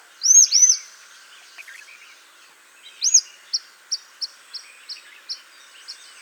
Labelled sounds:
Grey-chinned Minivet (Pericrocotus solaris)
- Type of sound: call
- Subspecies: griseogularis
- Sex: male
- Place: Pak Sha O, Sai Kung District, New Territories, Hong Kong, China
- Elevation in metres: 70
- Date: 2021-03-09 16:30
- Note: Perched then flew uttering the short calls. Evergreen broadleaf secondary forest. Normalised, 12dB HP 1500Hz